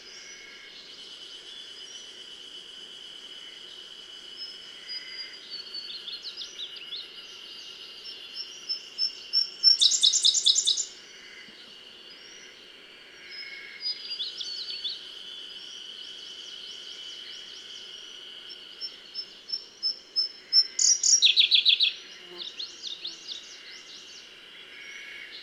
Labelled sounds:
Indian Blue Robin (Larvivora brunnea)
- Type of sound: song